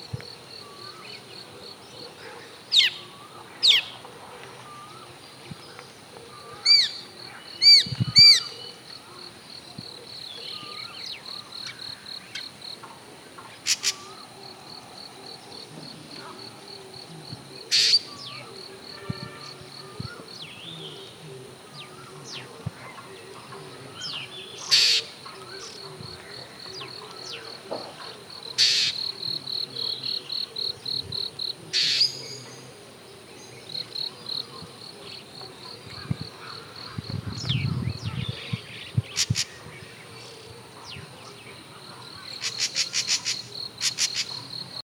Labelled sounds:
Ashy Drongo (Dicrurus leucophaeus)
- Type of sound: song